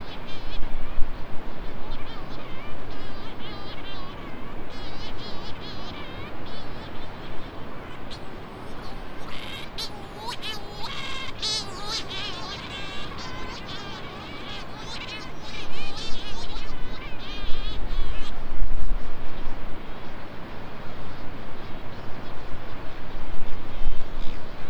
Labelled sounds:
Cory's Shearwater (Calonectris borealis)
- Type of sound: nocturnal flight call, song
- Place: Fajã da Serreta, Angra do Heroísmo, Azores, Portugal
- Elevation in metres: 50
- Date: 2022-04-30 20:33